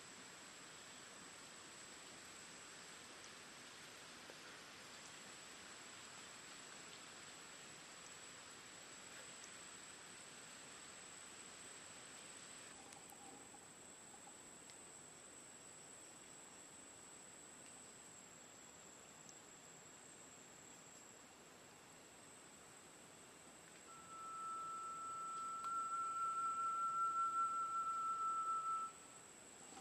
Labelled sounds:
Brazilian Tinamou (Crypturellus strigulosus)
- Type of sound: song